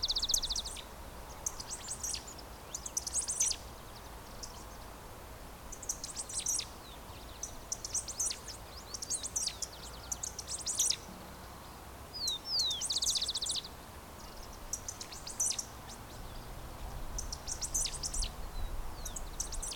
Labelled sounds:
Pampa Finch (Embernagra platensis)